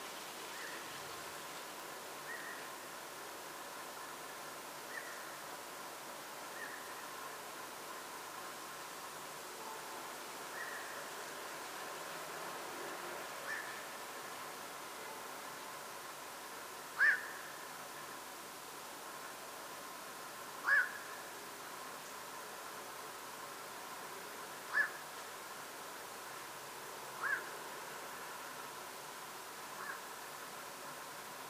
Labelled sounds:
Black-crowned Night Heron (Nycticorax nycticorax)
- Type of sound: nocturnal flight call
- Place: Montpellier, Hérault, Occitanie, France
- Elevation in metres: 40
- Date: 2021-10-12 22:56